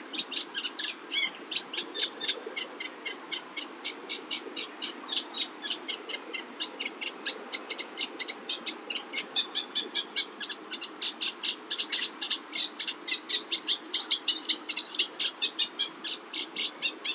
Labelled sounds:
Eurasian Reed Warbler (Acrocephalus scirpaceus)
- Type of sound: song